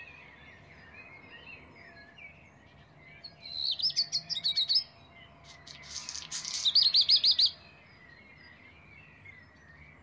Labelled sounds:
Black Redstart (Phoenicurus ochruros)
- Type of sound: song